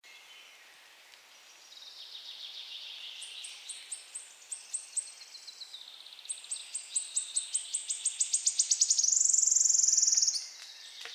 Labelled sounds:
Wood Warbler (Phylloscopus sibilatrix)
- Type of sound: song
- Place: Berlin, Spandau Forest, Germany
- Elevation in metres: 30
- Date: 2020-06-05 11:11
- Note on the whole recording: Near "Teufelsbruch"